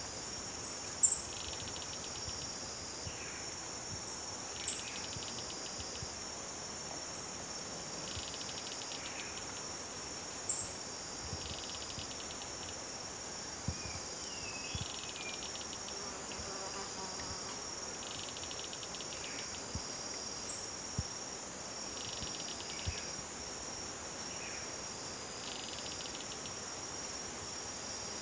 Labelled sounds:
Chestnut-capped Brushfinch (Arremon brunneinucha)
- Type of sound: song
- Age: adult
- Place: Plataforma, San Martin, Peru
- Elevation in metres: 1600
- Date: 2013-06-27 13:00